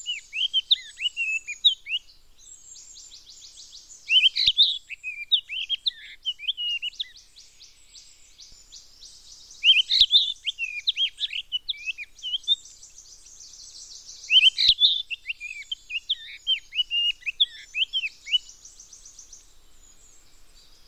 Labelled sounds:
Green-backed Flycatcher (Ficedula elisae)
- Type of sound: song